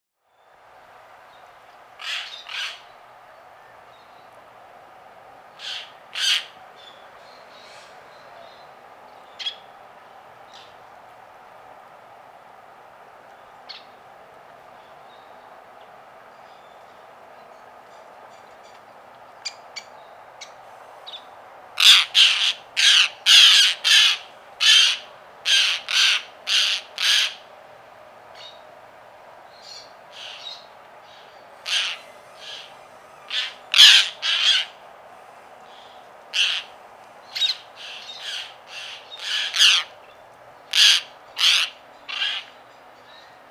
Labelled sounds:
Roseate Tern (Sterna dougallii)
- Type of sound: flight call
- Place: Marathon, Monroe, Florida, United States
- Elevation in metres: 0
- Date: 2014-05-23 13:03
- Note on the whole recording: at least three in flight over building, more than one called flying around building where they nest